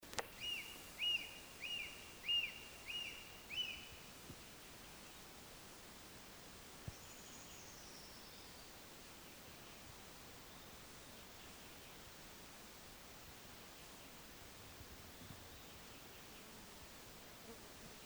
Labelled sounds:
Ornate Hawk-Eagle (Spizaetus ornatus)
- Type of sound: call
- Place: Rio Bravo Research Area, Orange Walk Dist., Belize
- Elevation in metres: 100
- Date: 1994-02-22